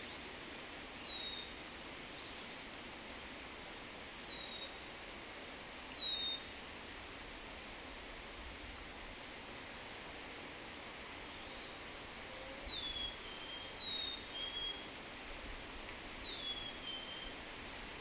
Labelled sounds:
Black-capped Chickadee (Poecile atricapillus)